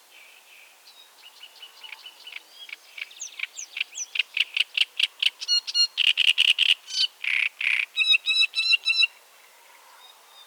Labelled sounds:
Great Reed Warbler (Acrocephalus arundinaceus)
- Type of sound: song